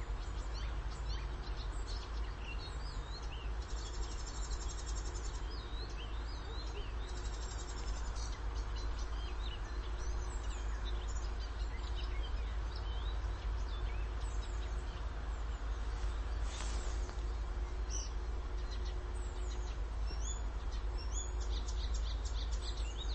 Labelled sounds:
Icterine Warbler (Hippolais icterina)
- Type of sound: song